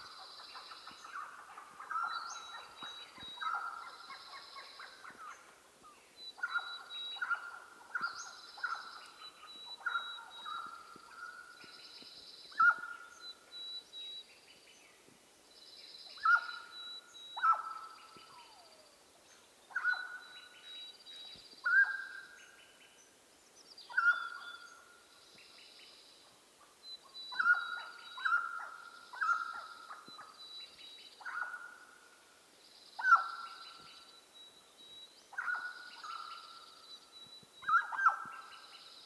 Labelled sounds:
Mountain Quail (Oreortyx pictus)